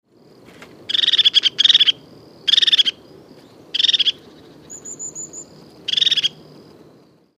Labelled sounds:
European Crested Tit (Lophophanes cristatus)
- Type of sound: call
- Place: Viernheimer Heide, Germany
- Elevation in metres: 98
- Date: 2010-08-13 16:50